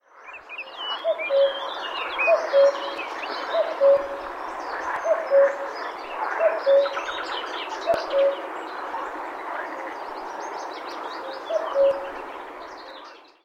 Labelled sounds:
Common Cuckoo (Cuculus canorus)
- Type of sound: song
- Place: Dombes swamp, France
- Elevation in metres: 280
- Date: 2012-05-01 10:00